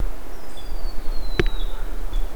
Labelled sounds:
Buff-breasted Mountain Tanager (Dubusia taeniata)
- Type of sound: song
- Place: Vereda Alfaro, San Mateo, Boyacá, Colombia
- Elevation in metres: 2900
- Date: 2019-07-06 6:33